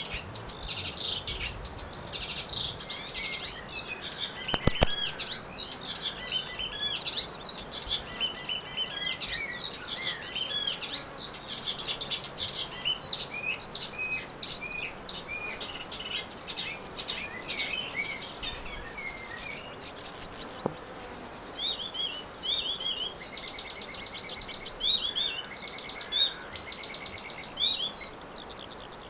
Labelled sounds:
Icterine Warbler (Hippolais icterina)
- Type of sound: song